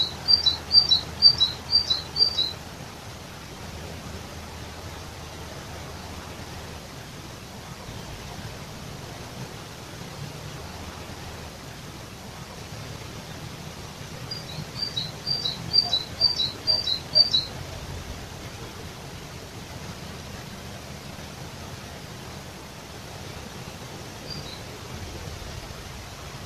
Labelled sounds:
Great Tit (Parus major)
- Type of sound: song